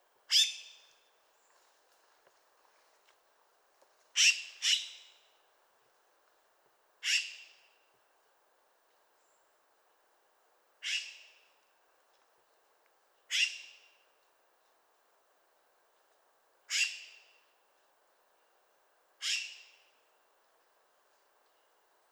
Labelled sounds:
Unicolored Jay (Aphelocoma unicolor)
- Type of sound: alarm call